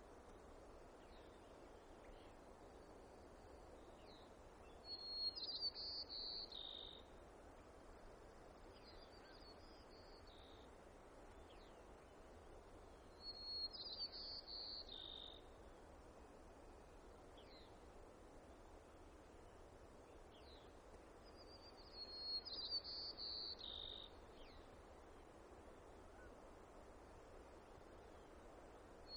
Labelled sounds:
White-crowned Sparrow (Zonotrichia leucophrys)
- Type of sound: song